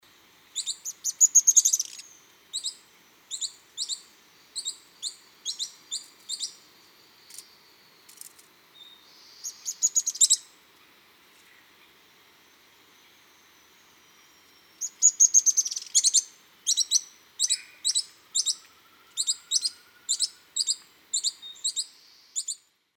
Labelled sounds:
Pallid Spinetail (Cranioleuca pallida)
- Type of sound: call, song
- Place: Teresopolis. Alto da Posse, Brazil
- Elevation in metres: 1300
- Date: 2001-03-13 07:26
- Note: Edge of montane forest. Two birds, probably a pair. One bird was giving the calls and the other the short songs. The first bird gave a full song after the end of this cut